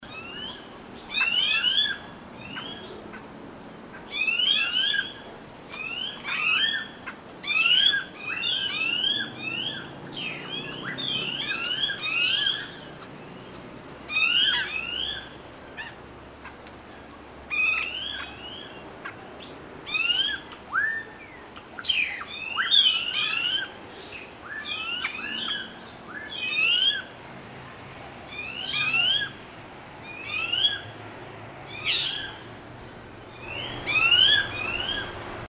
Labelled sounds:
Clay-colored Thrush (Turdus grayi)
- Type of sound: call
- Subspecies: casius
- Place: Hotel Bougainvillea, San Jose, Costa Rica
- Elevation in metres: 1500
- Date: 2012-06-29